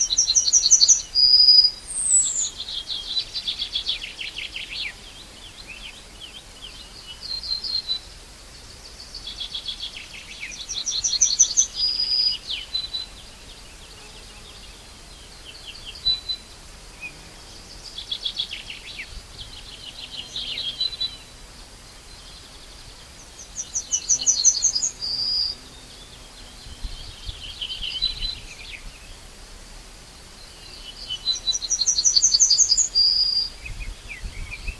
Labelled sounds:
Yellowhammer (Emberiza citrinella)
- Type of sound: song